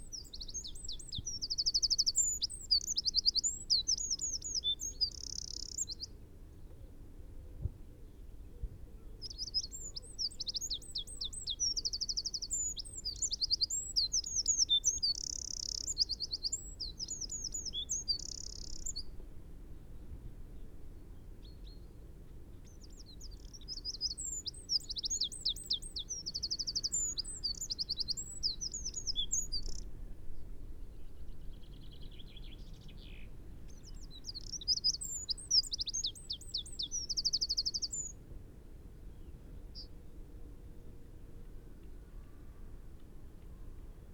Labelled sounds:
Eurasian Wren (Troglodytes troglodytes)
- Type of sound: song